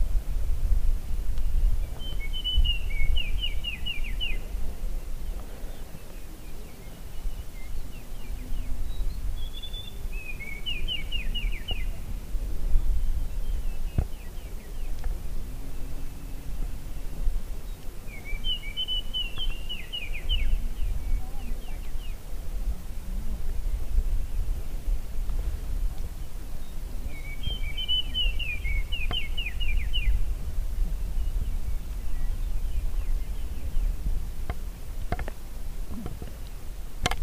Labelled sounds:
Mountain Blackeye (Zosterops emiliae)
- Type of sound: song